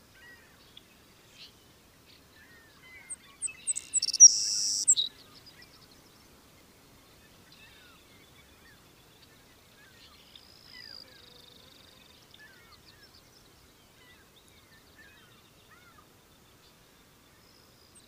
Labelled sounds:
Savannah Sparrow (Passerculus sandwichensis)
- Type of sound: song